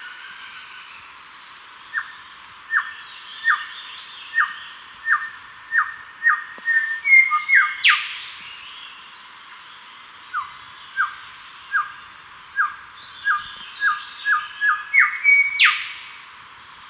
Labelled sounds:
Black-chinned Whistler (Pachycephala mentalis)
- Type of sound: song